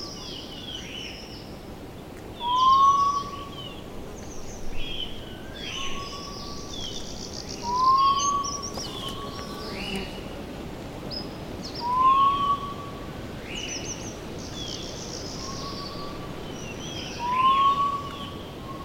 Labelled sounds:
Hill Partridge (Arborophila torqueola)
- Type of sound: call